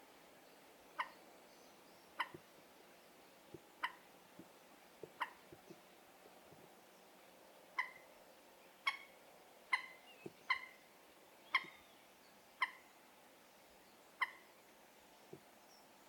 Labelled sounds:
Common Moorhen (Gallinula chloropus)
- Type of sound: alarm call
- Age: adult
- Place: Noyelles-sur-Mer, Somme, Hauts-de-France, France
- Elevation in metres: 10
- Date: 2020-11-04 23:09